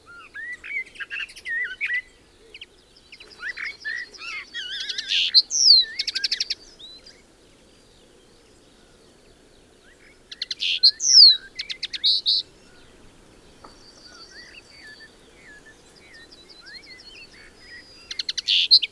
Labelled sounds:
Common Linnet (Linaria cannabina)
- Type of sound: song